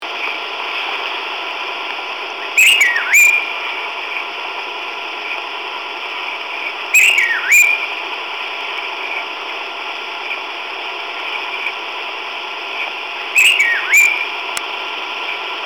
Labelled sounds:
Assam Laughingthrush (Trochalopteron chrysopterum)
- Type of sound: call
- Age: adult
- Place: Matupi (near Lungpang), Mindat, Chin State, Myanmar
- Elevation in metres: 360
- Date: 2012-11-07 14:00